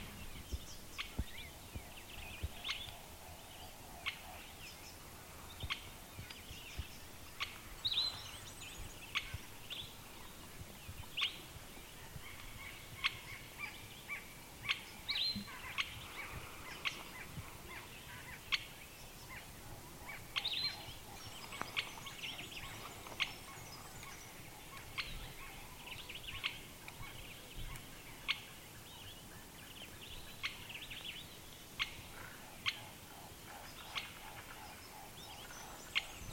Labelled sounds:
African Goshawk (Accipiter tachiro)
- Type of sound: flight call
- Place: Port Alfred, Western District, Eastern Cape, South Africa
- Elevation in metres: 150
- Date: 2016-05-21 08:30
- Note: Bird seen soaring high in the sky and calling continually early in the morning over a small wooded valley